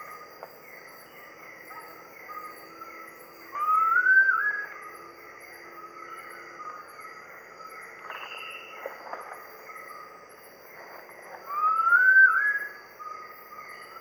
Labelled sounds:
Gould's Frogmouth (Batrachostomus stellatus)
- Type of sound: song